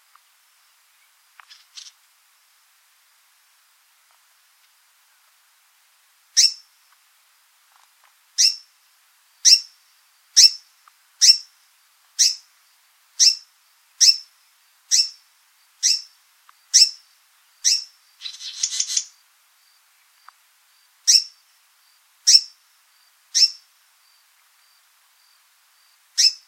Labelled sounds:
Blue-mantled Crested Flycatcher (Trochocercus cyanomelas)
- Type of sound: call